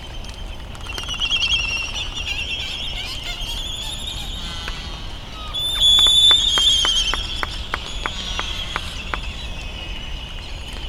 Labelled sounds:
Laysan Albatross (Phoebastria immutabilis)